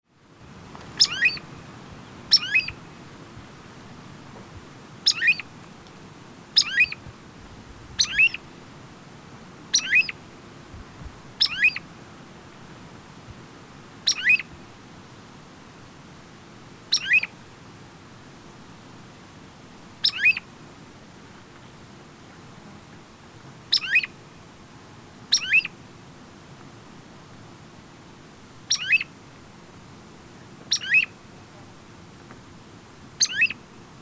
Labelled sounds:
Groove-billed Ani (Crotophaga sulcirostris)
- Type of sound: call
- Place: Azuay: upper Yunguilla Valley, Ecuador
- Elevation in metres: 1650
- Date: 2010-08-03 10:10